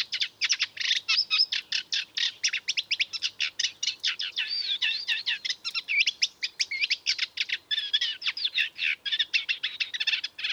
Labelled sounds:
Eurasian Reed Warbler (Acrocephalus scirpaceus)
- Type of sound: song